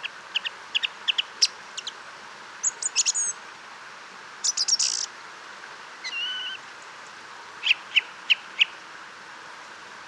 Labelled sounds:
Song Thrush (Turdus philomelos)
- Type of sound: song